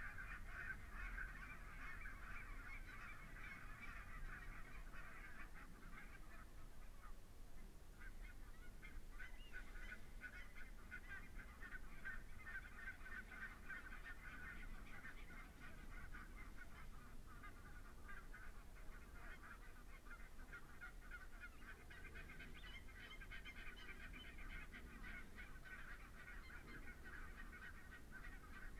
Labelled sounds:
Barnacle Goose (Branta leucopsis)
- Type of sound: call